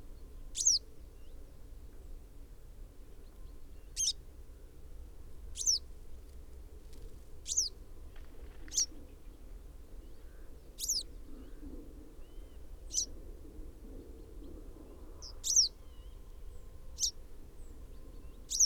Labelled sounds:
Western Yellow Wagtail (Motacilla flava)